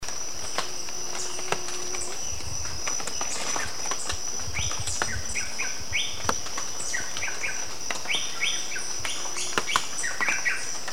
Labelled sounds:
Selva Cacique (Cacicus koepckeae)
- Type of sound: call
- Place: Megantoni Camp 1, Cusco dept., Peru
- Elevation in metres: 840
- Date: 2004-04-28 06:40
- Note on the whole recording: Natural vocalizations from a pair. One seen in crown of Inga tree on river island on Rio Timpia. Foraging on flowers about 10-12 m. Overcast, dripping. Note Cacicus solitarius song at about 1:00